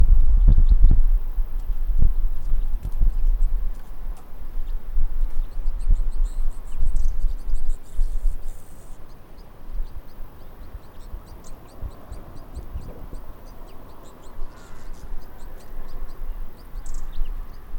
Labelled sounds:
Red Crossbill (Loxia curvirostra)
- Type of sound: call
- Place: Plévin, Côtes-d'Armor, Bretagne, France
- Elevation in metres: 190
- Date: 2019-08-11 11:00
- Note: Type N11 : interactions calls